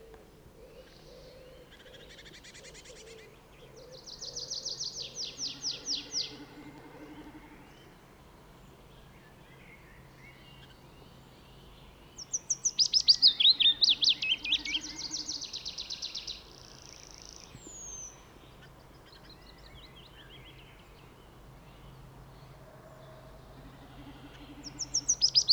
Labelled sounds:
Willow Warbler (Phylloscopus trochilus)
- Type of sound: song